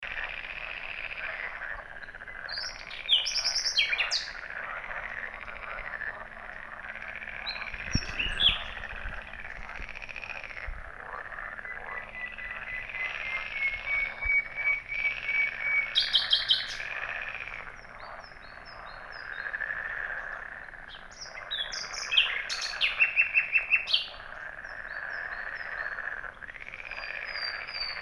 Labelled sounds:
Common Nightingale (Luscinia megarhynchos)
- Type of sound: song
- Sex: male
- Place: Gmina Jonkowo (near Gołogóra), olsztyński, Warmińsko-Mazurskie, Poland
- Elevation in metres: 150
- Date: 2020-05-28 00:30
- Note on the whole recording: Same bird as XC562914